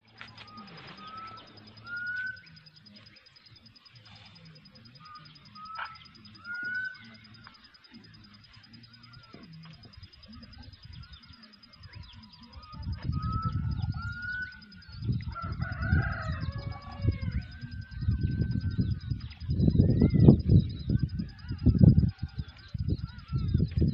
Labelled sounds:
Black Cuckoo (Cuculus clamosus)
- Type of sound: song
- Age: adult
- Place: Mandegee farm, oloitoktok, Kenya
- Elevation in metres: 1500
- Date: 2020-12-04 8:34